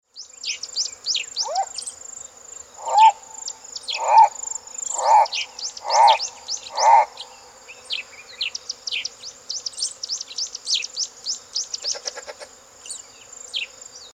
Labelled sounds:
Schalow's Turaco (Tauraco schalowi)
- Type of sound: call, song
- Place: Lazy J Ranch, Lusaka, Zambia
- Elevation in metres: 1300
- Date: 2023-12-23